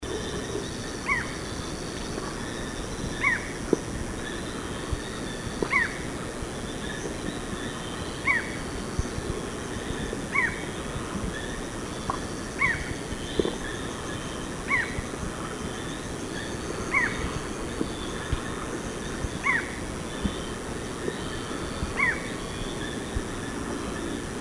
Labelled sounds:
Barred Forest Falcon (Micrastur ruficollis)
- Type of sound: dawn song
- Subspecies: zonothorax
- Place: Napo: Narupa, Ecuador
- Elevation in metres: 1200
- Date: 1990-10-19